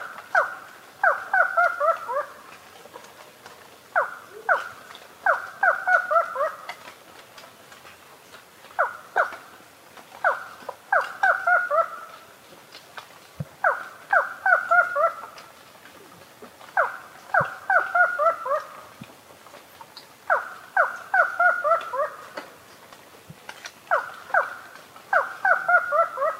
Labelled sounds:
Cryptic Forest Falcon (Micrastur mintoni)
- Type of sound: song